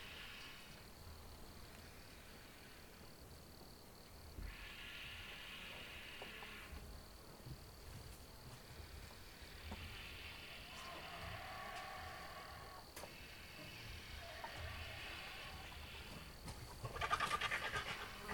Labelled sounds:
Griffon Vulture (Gyps fulvus)
- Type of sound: call